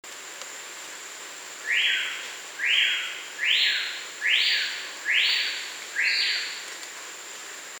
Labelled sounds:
Screaming Piha (Lipaugus vociferans)
- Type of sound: call
- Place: Guajará-Mirim, RO. c.20 km SE of Pakaas Palafitas Lodge, Brazil
- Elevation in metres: 130
- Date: 2003-03-27 09:06